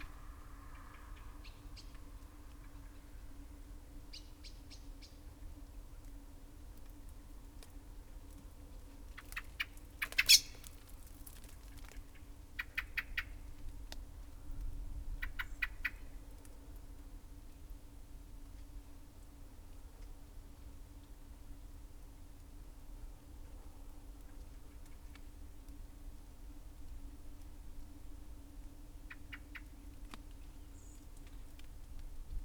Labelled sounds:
Common Blackbird (Turdus merula)
- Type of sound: alarm call, call, flight call
- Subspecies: merula
- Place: Ryedale District, (nearHelperthorpe) North Yorkshire, England, United Kingdom
- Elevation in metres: 80
- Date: 2021-12-27 07:21